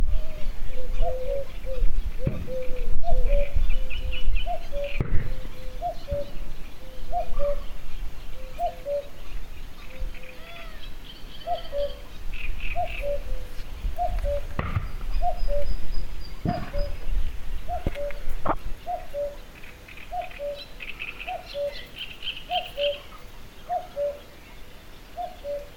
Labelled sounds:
Common Cuckoo (Cuculus canorus)
- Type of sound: song
- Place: Baix Ebre (near Deltebre), Tarragona, Catalonia, Spain
- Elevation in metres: 0
- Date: 2021-05-30 09:00